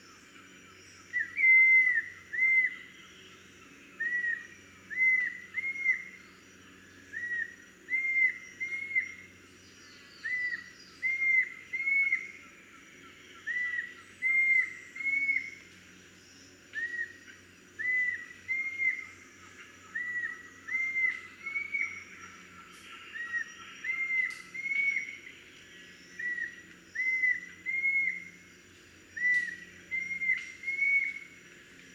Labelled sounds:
Cinnamon Attila (Attila cinnamomeus)